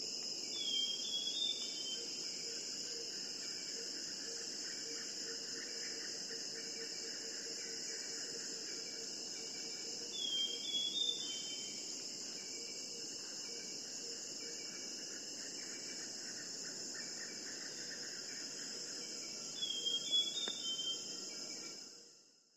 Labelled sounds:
Chestnut-breasted Nigrita (Nigrita bicolor)
- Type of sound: song
- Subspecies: bicolor
- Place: Parc National du Banco, Ivory Coast
- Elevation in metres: 30
- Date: 2019-12-17 08:30